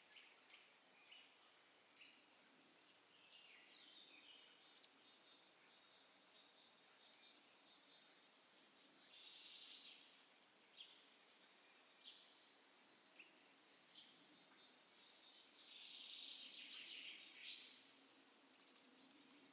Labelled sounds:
Short-toed Treecreeper (Certhia brachydactyla)
- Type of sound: song